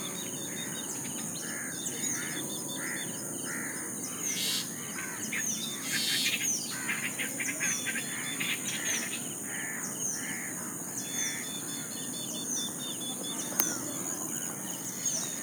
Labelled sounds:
Clamorous Reed Warbler (Acrocephalus stentoreus)
- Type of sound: song